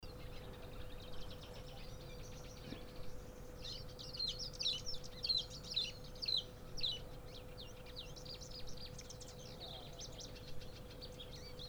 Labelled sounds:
Black-hooded Sierra Finch (Phrygilus atriceps)
- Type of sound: song
- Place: Azul Pampa, Jujuy, Argentina
- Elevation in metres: 3500
- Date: 2012-02-12 10:00